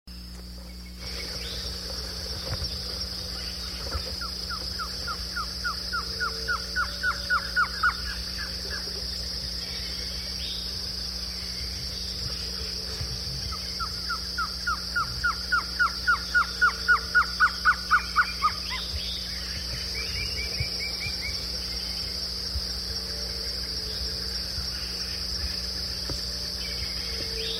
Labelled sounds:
Blue-crowned Trogon (Trogon curucui)
- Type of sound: song
- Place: Paraguay
- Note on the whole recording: probably after playback, a pair